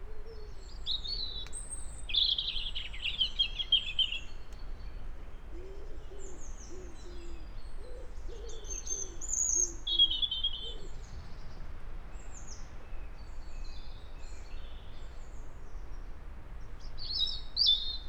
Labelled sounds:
European Robin (Erithacus rubecula)
- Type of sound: song